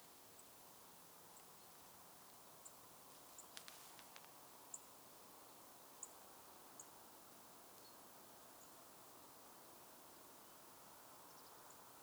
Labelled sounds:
Rustic Bunting (Emberiza rustica)
- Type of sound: call
- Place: Degernäs, Umeå, Västerbottens län, Sweden
- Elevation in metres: 10
- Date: 2023-08-30 08:30